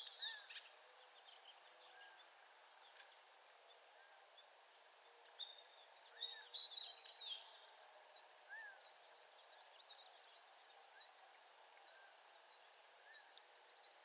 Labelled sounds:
Abert's Towhee (Melozone aberti)